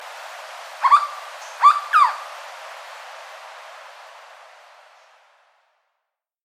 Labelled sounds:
Hooded Berryeater (Carpornis cucullata)
- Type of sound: song
- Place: Serra dos Órgãos National Park - RJ, Brazil
- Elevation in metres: 1400
- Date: 2015-09-15 13:30